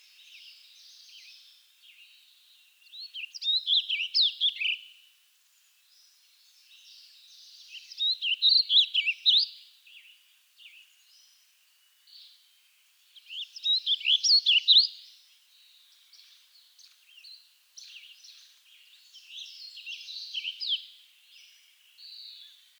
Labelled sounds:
Warbling Vireo (Vireo gilvus)
- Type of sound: song